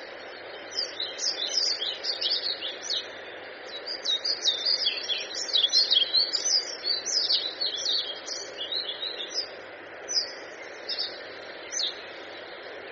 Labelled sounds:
European Pied Flycatcher (Ficedula hypoleuca)
- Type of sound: song